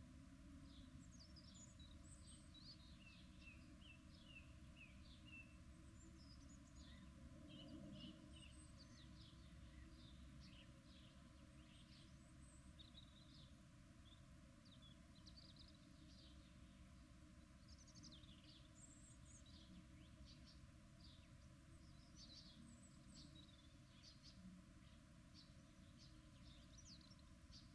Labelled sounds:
Song Thrush (Turdus philomelos)
- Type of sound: song